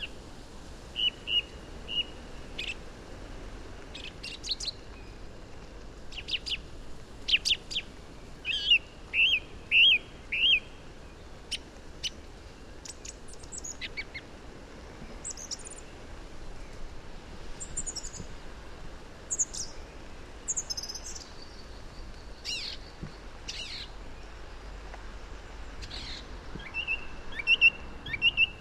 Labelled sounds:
Song Thrush (Turdus philomelos)
- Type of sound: song